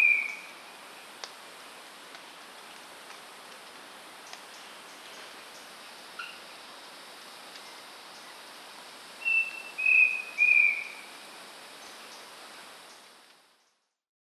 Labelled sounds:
Brush Cuckoo (Cacomantis variolosus)
- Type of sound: song